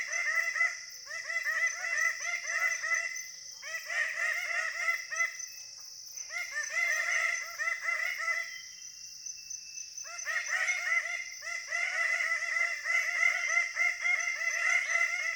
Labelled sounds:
Red Bird-of-paradise (Paradisaea rubra)
- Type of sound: song